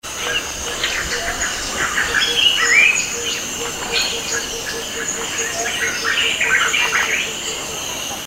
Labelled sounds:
Blue-spotted Wood Dove (Turtur afer)
- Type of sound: song
- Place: Mankon Sacred Forest, Mankon, Cameroon
- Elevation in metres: 1300
- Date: 2012-04-03
- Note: Singing from farmbush